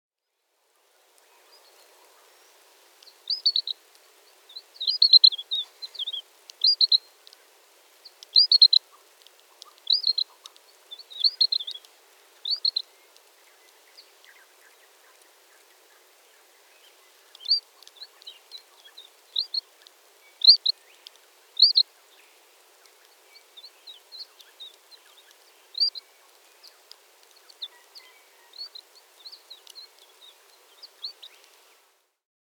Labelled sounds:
Striated Fieldwren (Calamanthus fuliginosus)
- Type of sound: call
- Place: Lune River, Huon Valley Council, Tasmania, Australia
- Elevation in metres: 50
- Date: 2020-11-17 18:00